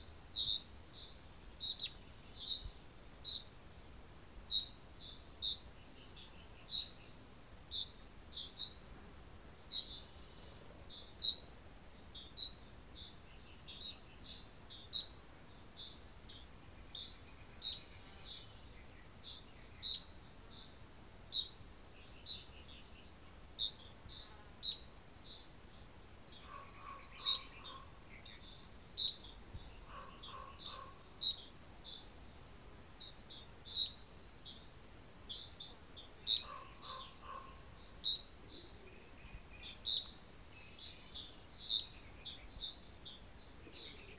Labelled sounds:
Canyon Wren (Catherpes mexicanus)